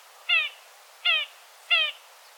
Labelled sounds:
Acacia Pied Barbet (Tricholaema leucomelas)
- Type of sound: call
- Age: adult
- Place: City of Matlosana, Southern DC, North West, South Africa
- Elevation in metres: 1300
- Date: 2020-03-02 15:00
- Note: Short clip of bird calling from thorn tree